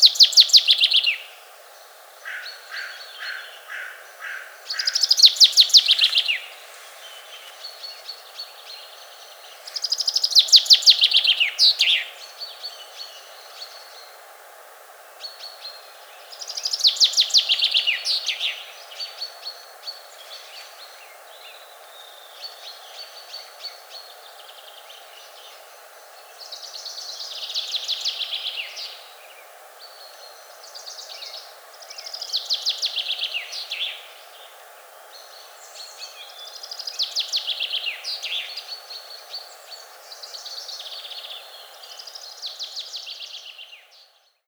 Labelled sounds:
Common Chaffinch (Fringilla coelebs)
- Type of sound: song